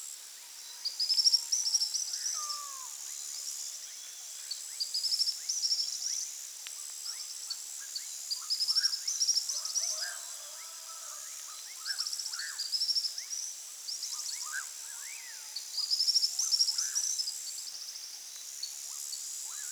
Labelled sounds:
Tropical Kingbird (Tyrannus melancholicus)
- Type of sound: dawn song
- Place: Quebrada Madrigal, Cambao, Cundinamarca, Colombia
- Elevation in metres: 220
- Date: 2022-08-06 05:32
- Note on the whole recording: DCB 852-8d